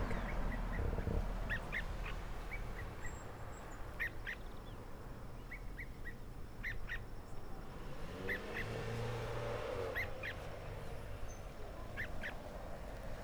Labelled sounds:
Maranon Crescentchest (Melanopareia maranonica)
- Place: Luya (near Chachapoyas), Chachapoyas Province, Amazonas, Peru
- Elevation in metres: 1700
- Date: 2021-12-17 15:00